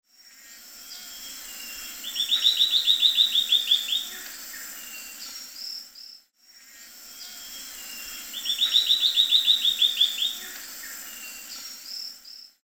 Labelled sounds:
Scaly-throated Leaftosser (Sclerurus guatemalensis)
- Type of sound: song
- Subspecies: salvini
- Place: Esmeraldas: Awacachi Biological Corridor, Río Bogotá area, Ecuador
- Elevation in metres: 100